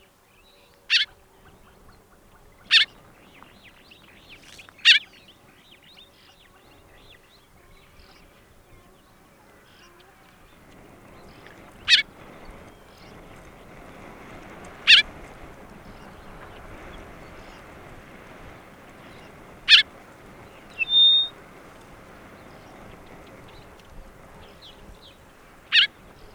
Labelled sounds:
Yellow-spotted Bush Sparrow (Gymnoris pyrgita)
- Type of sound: call